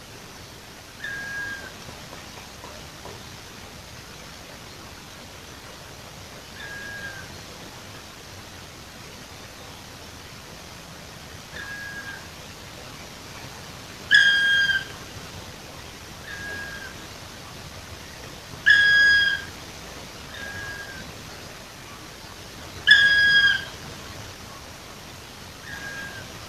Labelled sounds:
Black Woodpecker (Dryocopus martius)
- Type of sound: call